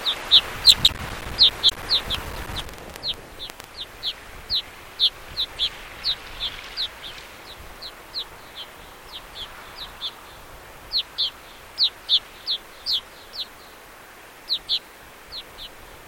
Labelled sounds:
Brandt's Mountain Finch (Leucosticte brandti)
- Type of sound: call
- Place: Yuzhu Feng, Qinghai, China
- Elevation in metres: 5200
- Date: 2014-07-12 09:00